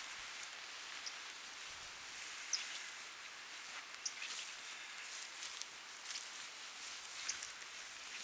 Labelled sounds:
Pine Bunting (Emberiza leucocephalos)
- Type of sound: call, flight call
- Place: Ulaanbaatar, Khan-Uul, Ulaanbaatar, Mongolia
- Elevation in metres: 2000
- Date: 2022-08-25 12:00